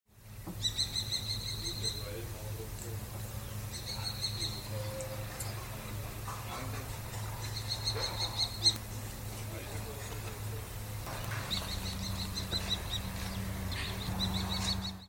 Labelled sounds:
Common Kestrel (Falco tinnunculus)
- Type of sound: flight call
- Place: Praia Dona Ana (near Lagos), Faro, Portugal
- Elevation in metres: 0
- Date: 2022-08-23 07:18